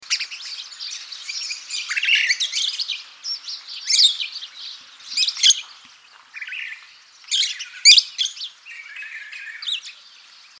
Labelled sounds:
Rosy-faced Lovebird (Agapornis roseicollis)
- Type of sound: flight call
- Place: Onseepkans, Northern Cape, South Africa
- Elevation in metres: 380
- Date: 2019-10-26 09:10